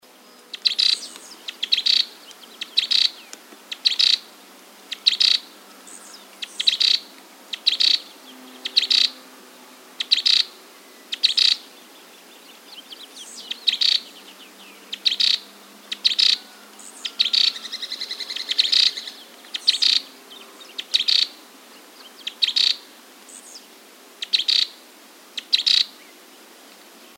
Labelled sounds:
Rufous-sided Pygmy Tyrant (Euscarthmus rufomarginatus)
- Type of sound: song
- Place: Chapada dos Guimarães, north of Cuiabá, MT, Brazil
- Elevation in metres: 720
- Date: 2006-02-12 07:15